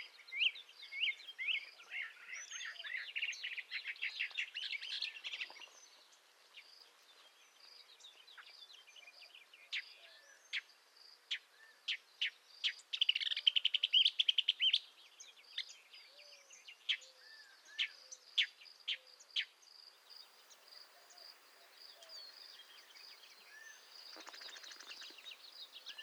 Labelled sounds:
Northern Mockingbird (Mimus polyglottos)
- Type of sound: song